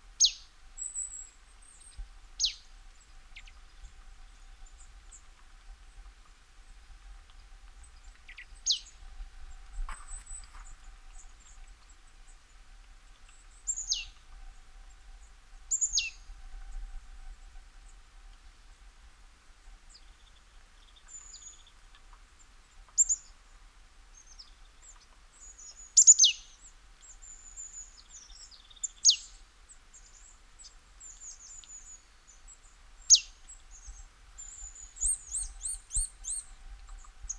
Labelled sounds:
Marsh Tit (Poecile palustris)
- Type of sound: call